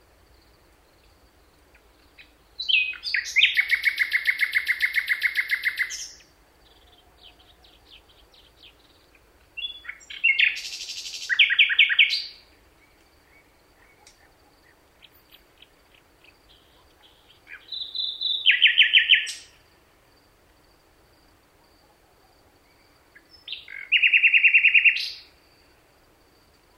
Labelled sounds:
Common Nightingale (Luscinia megarhynchos)
- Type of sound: song